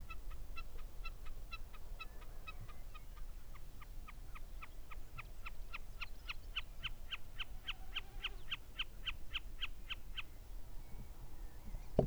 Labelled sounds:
Common Snipe (Gallinago gallinago)
- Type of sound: drumming, song
- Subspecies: gallinago
- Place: Pico Gaspar, Angra do Heroísmo, Azores, Portugal
- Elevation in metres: 550
- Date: 2023-06-01 19:31